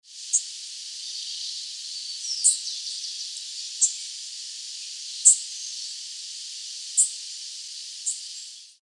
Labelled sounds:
Rust-and-yellow Tanager (Thlypopsis ruficeps)
- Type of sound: call
- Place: 1600 msnm, Tucuman, Argentina
- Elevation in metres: 1600
- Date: 1983-12-24